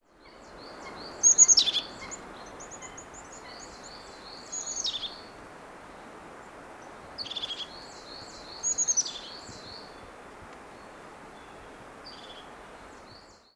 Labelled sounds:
European Crested Tit (Lophophanes cristatus)
- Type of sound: call
- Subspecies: mitratus
- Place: Mercantour National Park (near Tende), Alpes-Maritimes, Provence-Alpes-Côte d'Azur, France
- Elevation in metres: 1500
- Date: 2015-04-14 17:30